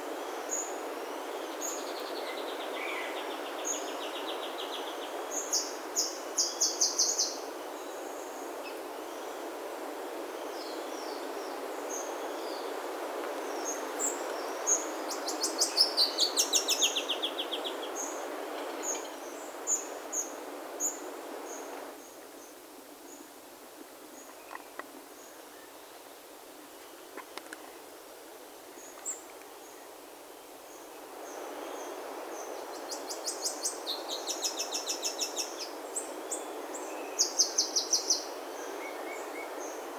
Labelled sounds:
Seychelles Fody (Foudia sechellarum)
- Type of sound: call